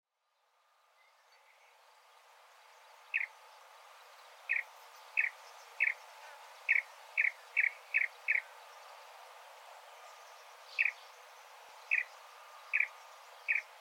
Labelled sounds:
Little Rush Warbler (Bradypterus baboecala)
- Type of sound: song
- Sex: male
- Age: adult
- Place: JB Marks Local Municipality (near Potchefstroom), Southern DC, North West, South Africa
- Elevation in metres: 1300
- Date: 2021-01-04 15:00
- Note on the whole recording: Calling from reeds at sewerage plant